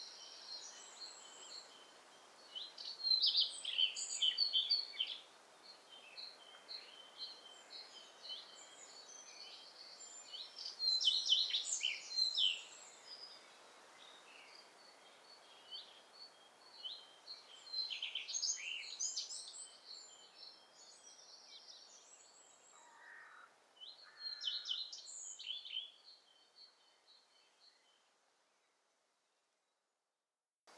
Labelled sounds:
Common Redstart (Phoenicurus phoenicurus)
- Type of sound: song